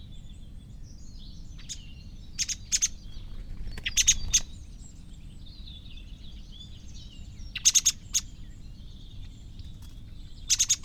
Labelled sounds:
Common Blackbird (Turdus merula)
- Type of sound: alarm call, call
- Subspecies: merula
- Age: adult
- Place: Ryedale District (near Helperthorpe), North Yorkshire, England, United Kingdom
- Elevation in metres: 80
- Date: 2023-02-04 07:26
- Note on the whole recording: Blackbird call ... from an unattended time edited extended recording ... background noise